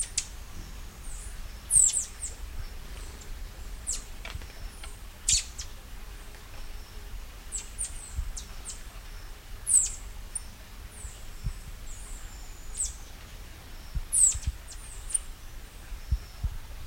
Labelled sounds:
Golden Tanager (Tangara arthus)
- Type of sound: song
- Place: Ricaurte, RN La Planada, Narino, Colombia
- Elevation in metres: 2000
- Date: 2004-08-08 18:00
- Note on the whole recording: Bandada de mas de 3